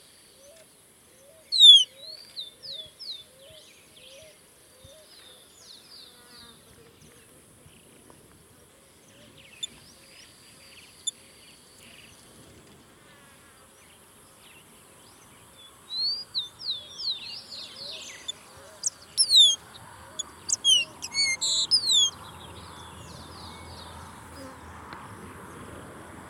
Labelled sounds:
Greyish Baywing (Agelaioides badius)
- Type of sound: call, subsong
- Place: Barra do Quaraí, Rio Grande do Sul, Brazil
- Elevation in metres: 50
- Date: 2022-12-11 09:00